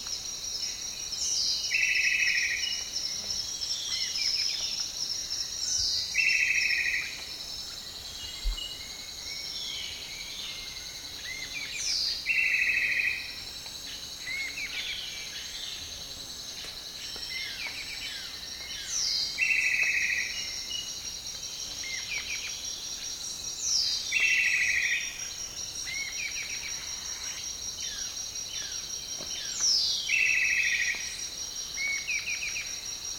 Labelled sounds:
White-breasted Wood Wren (Henicorhina leucosticta)
- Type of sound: song